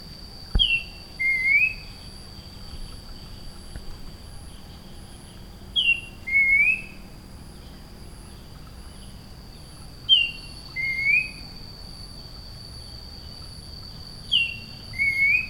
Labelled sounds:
Horsfield's Babbler (Malacocincla sepiaria)
- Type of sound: call
- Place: Sukaraja, Bogor Regency, West Java, Indonesia
- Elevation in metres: 400
- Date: 2023-05-27 10:00